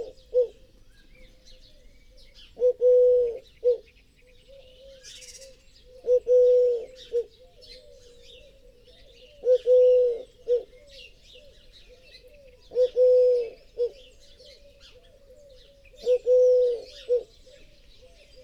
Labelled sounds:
Eurasian Collared Dove (Streptopelia decaocto)
- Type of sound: call